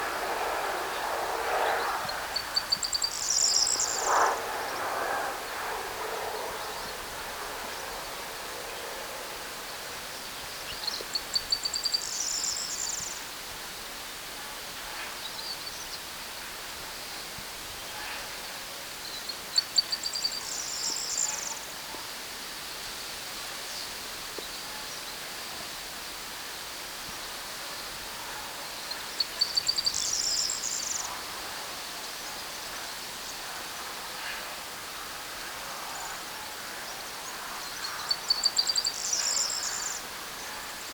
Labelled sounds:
Corn Bunting (Emberiza calandra)
- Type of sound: song
- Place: Conceição de Tavira, Tavira, Faro, Portugal
- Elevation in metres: 90
- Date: 2019-03-07 11:10
- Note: Zoom H1n - BOYA BY-MM1 microphone